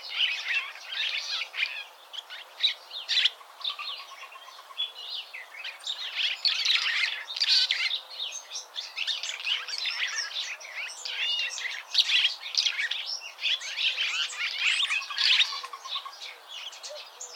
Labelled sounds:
Red-rumped Swallow (Cecropis daurica)